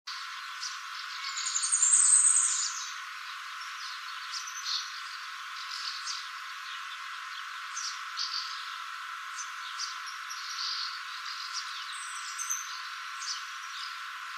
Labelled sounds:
Little Swift (Apus affinis)
- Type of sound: flight call
- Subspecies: galilejensis
- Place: Chipiona, Cádiz, Andalucía, Spain
- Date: 2015-06-20
- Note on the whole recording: La grabación ha sido tomada al atardecer en una colonia de la especie ubicada bajo el voladizo de metal de un edificio, sustrato compartido con otras varias especies. Éste es uno de los pocos grupos de cría de la especie en nuestro país y tal vez el único ubicado en un lugar tan accesible. Se observaron hasta 30 ejemplares a la vez. Grabado por mí y filtrado y recopilado por mi amigo Jesús López. Este audio se lo dedico a los varios amigos que hicieron posible este pequeño viaje y a una amiga muy especial que ese mismo fin de semana sufrió un duro golpe y con la que pronto espero visitar el lugar